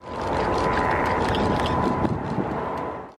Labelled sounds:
Razorbill (Alca torda)
- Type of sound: call
- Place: Pelagic waters 77km offshore of Delaware, United States
- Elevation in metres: -50
- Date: 2016-02-06 15:30
- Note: Bird called a few times, but only one of them was captured. Lots of engine noise and camera shutters